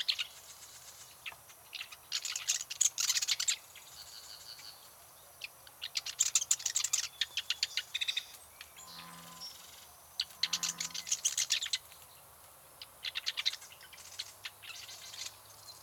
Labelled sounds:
Marsh Wren (Cistothorus palustris)
- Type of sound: subsong